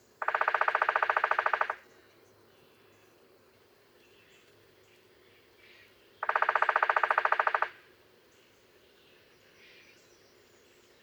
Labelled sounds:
Downy Woodpecker (Dryobates pubescens)
- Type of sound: drumming